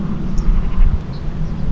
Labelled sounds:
Yellowhammer (Emberiza citrinella)
- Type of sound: call
- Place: Coucy, Ardennes, Grand Est, France
- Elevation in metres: 100
- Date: 2018-10-03 11:00